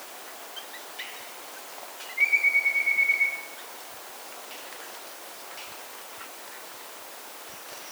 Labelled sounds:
Buff-chested Babbler (Cyanoderma ambiguum)
- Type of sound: song
- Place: Mandala Road, India
- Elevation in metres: 2500
- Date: 2017-02-27 12:00
- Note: One in bushes next to the road, 8km north of Mandala Pass